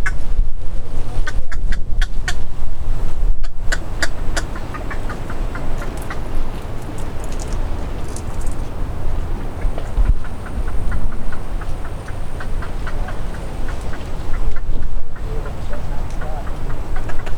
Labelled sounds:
Green Heron (Butorides virescens)
- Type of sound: call